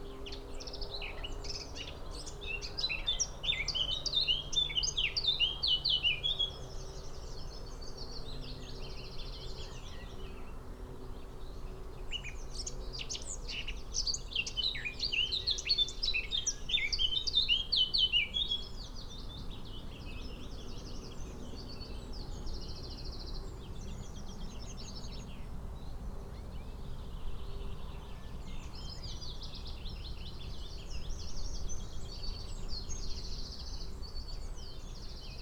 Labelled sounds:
Eurasian Blackcap (Sylvia atricapilla)
- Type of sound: song